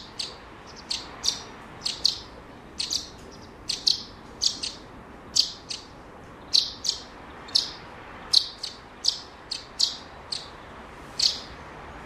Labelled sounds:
Eurasian Crag Martin (Ptyonoprogne rupestris)
- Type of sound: begging call